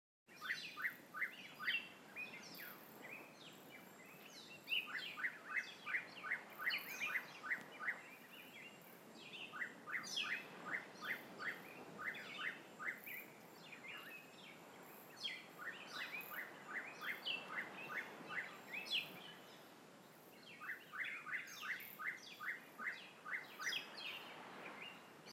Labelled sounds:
Puerto Rican Nightjar (Antrostomus noctitherus)
- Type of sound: song
- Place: Guanica, Carenero, Guánica, Puerto Rico
- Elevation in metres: 10
- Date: 2015-06-30 05:00